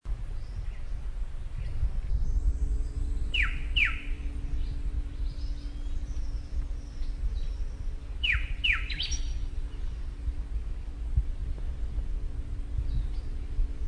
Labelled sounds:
Buff-breasted Wren (Cantorchilus leucotis)
- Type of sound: call, song
- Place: Manuel Renaud, Antonio Díaz, Delta Amacuro, Venezuela
- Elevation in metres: 10
- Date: 2007-05-21 12:30